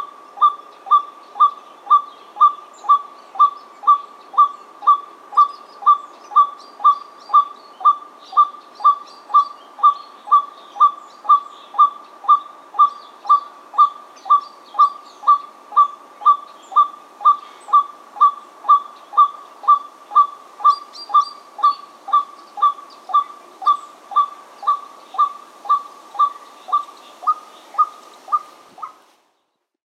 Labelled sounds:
White-breasted Waterhen (Amaurornis phoenicurus)
- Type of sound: call